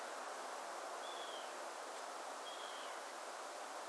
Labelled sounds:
Arctic Tern (Sterna paradisaea)
- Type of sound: call, flight call, nocturnal flight call
- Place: Knott End-on-Sea, Fylde, Lancashire, England, United Kingdom
- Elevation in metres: 0
- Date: 2018-09-25 00:18